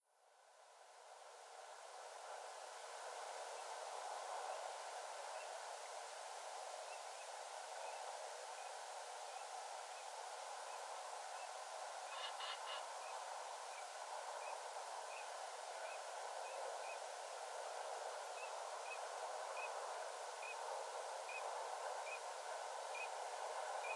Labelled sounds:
Eurasian Teal (Anas crecca)
- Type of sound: nocturnal flight call
- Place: Landsort, Nynäshamn Municipality, Stockholms län, Sweden
- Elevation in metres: 10
- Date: 2021-05-03 00:30